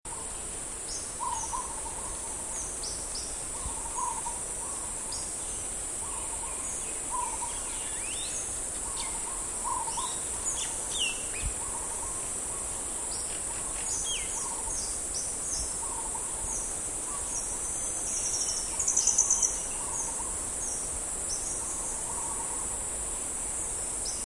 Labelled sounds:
Zebra Dove (Geopelia striata)
- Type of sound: song
- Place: Baie Beau Vallon, Mahe, Seychelles
- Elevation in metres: 5
- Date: 2012-04-22